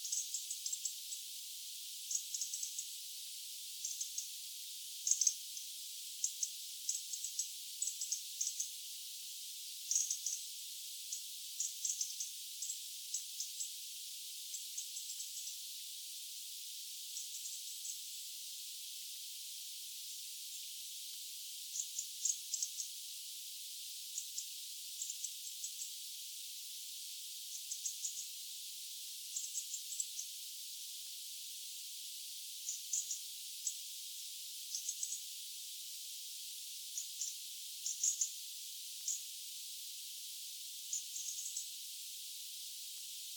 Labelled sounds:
European Robin (Erithacus rubecula)
- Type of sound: call